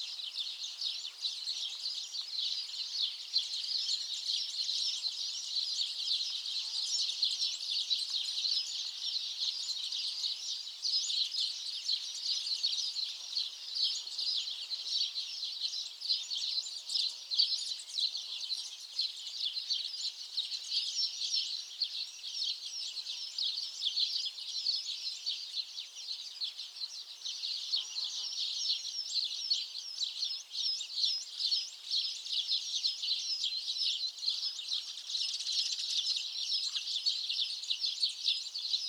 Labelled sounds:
Spanish Sparrow (Passer hispaniolensis)